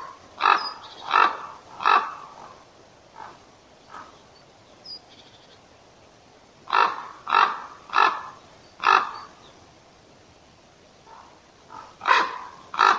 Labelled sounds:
Northern Raven (Corvus corax)
- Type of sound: call